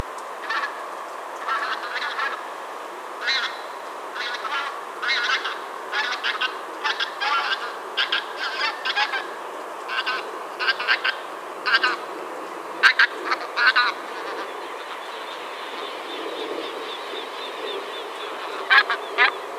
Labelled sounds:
Tundra Bean Goose (Anser serrirostris)
- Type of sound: flight call
- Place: Maarn, Utrechtse Heuvelrug, Utrecht, Netherlands
- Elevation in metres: 10
- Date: 2017-12-15 17:30